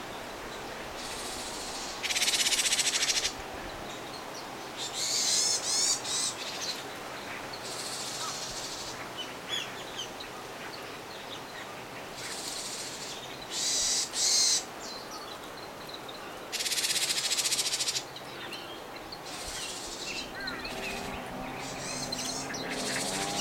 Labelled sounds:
Japanese Tit (Parus minor)
- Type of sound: call
- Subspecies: minor
- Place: Jeolmul Natural Recreation Forest, Jeju-do, South Korea
- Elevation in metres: 550
- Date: 2016-08-29 08:00